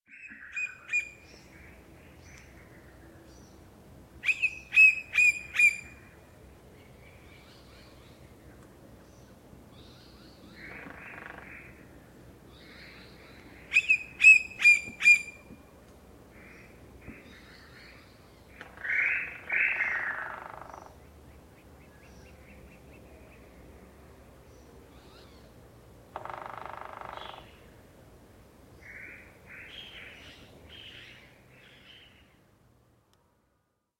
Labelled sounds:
Blond-crested Woodpecker (Celeus flavescens)
- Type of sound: song
- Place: Eldorado, Mato Grosso do Sul state, Brazil
- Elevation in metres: 340
- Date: 2012-07-04 06:15